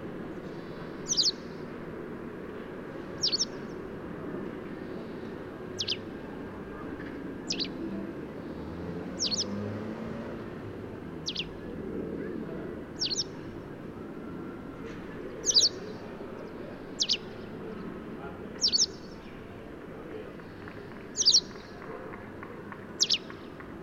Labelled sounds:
White Wagtail (Motacilla alba)